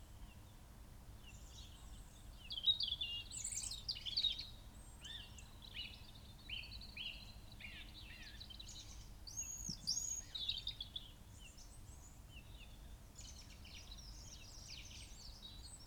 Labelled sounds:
European Robin (Erithacus rubecula)
- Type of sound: song
- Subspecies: melophilus
- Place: Ryedale District, (near Helperthorpe), North Yorkshire, England, United Kingdom
- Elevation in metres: 80
- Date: 2020-02-08 07:15